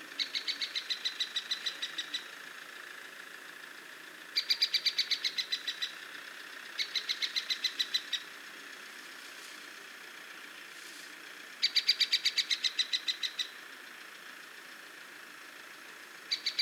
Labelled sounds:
Middle Spotted Woodpecker (Dendrocoptes medius)